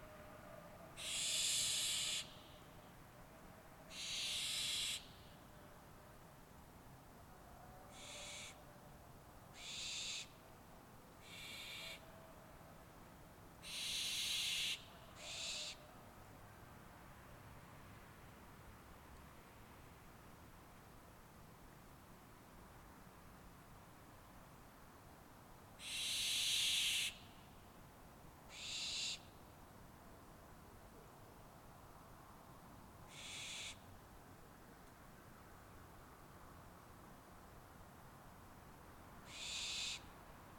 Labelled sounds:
Western Barn Owl (Tyto alba)